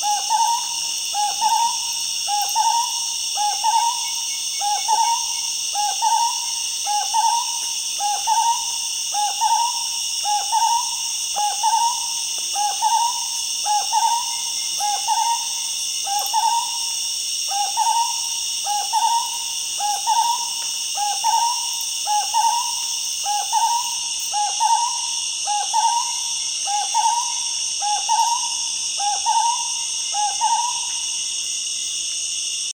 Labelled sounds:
Starred Wood Quail (Odontophorus stellatus)
- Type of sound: song